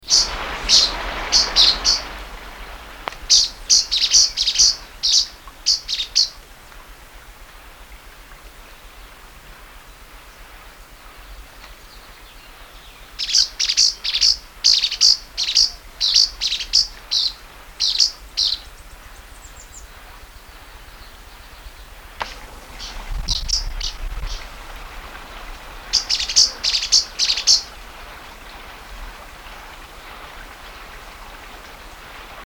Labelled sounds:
Rufous-breasted Chat-Tyrant (Ochthoeca rufipectoralis)
- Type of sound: song
- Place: Apurímac River, opposite Choquequirao, Peru
- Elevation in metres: 2000
- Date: 2003-10-19
- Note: Previously published on AVoCet as AV10372. Certainty: 100%. ID determined by: not specifically indicated; recordist normally sees birds recorded and indicates if any question; matches XC cuts. GPS: GeoHack. could be calls